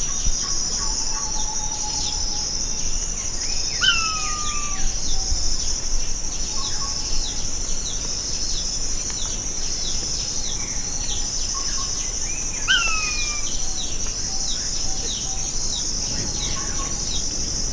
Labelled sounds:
Blue-headed Pitta (Hydrornis baudii)
- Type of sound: song